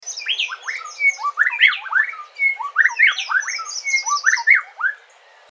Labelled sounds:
Whiskered Wren (Pheugopedius mystacalis)
- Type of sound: song
- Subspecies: consobrinus
- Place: near La Azulita, Merida, Venezuela
- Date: 2007-01-11 09:30